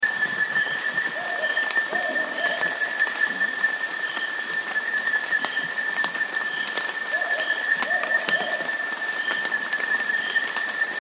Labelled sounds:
African Wood Owl (Strix woodfordii)
- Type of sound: song
- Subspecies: nuchalis
- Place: Kibale Forest National Park, Bunyoro, Uganda
- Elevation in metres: 1300
- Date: 2014-01-29
- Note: Poor record because of rain